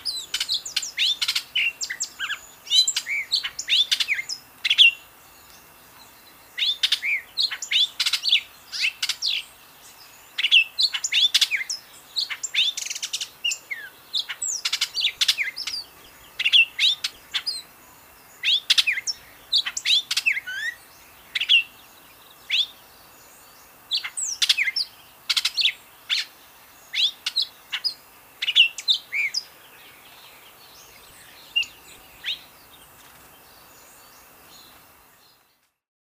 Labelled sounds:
Hooded Oriole (Icterus cucullatus)